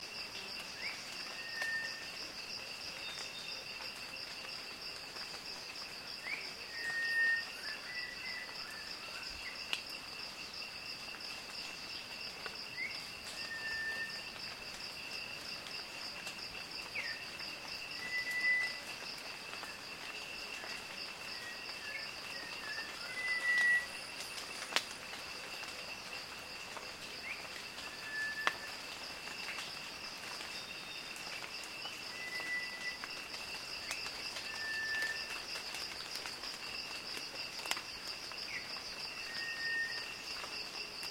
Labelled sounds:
Brown Illadopsis (Illadopsis fulvescens)
- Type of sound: song
- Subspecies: gularis
- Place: Parc National d'Azagny, Ivory Coast
- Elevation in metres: 10
- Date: 2017-07-08 09:30
- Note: Singing in the rain